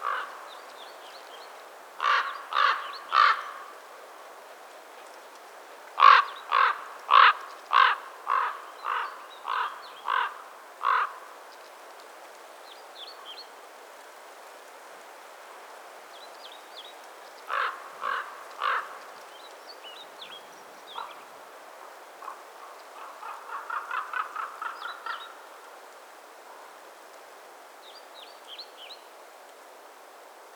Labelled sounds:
Northern Raven (Corvus corax)